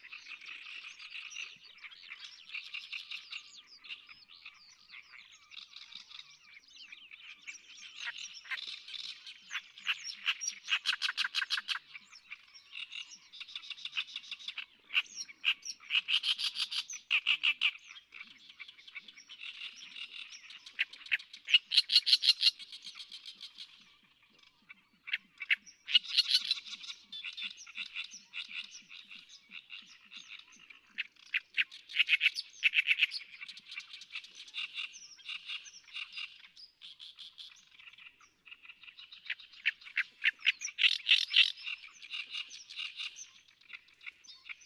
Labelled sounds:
Oriental Reed Warbler (Acrocephalus orientalis)
- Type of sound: song